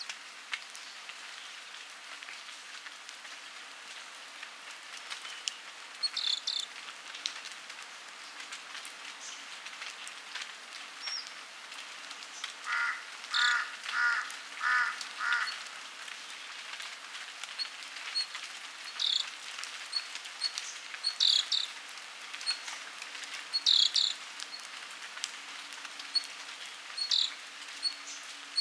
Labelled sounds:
Little Pied Flycatcher (Ficedula westermanni)
- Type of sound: call